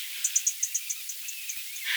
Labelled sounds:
Orange-crowned Warbler (Leiothlypis celata)
- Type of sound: alarm call, call
- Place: Topolobampo, Ahome, Sinaloa, Mexico
- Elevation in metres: 40
- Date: 2019-09-24 07:00